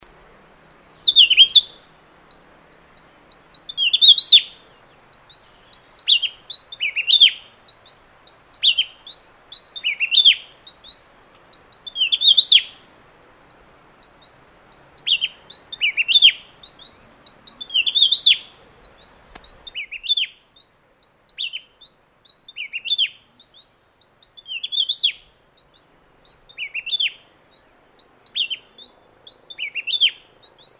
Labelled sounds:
Russet-capped Tesia (Tesia everetti)
- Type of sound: call, song
- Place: Golo Lusang, Flores, Indonesia
- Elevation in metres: 1100
- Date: 2015-06-24 09:00